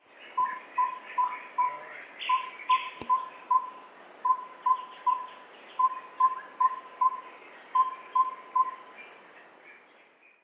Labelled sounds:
Yellow-rumped Tinkerbird (Pogoniulus bilineatus)
- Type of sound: song
- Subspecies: leucolaimus
- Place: Kibira Forest NP (Teza), Burundi
- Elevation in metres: 2200
- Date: 2019-07-14 10:00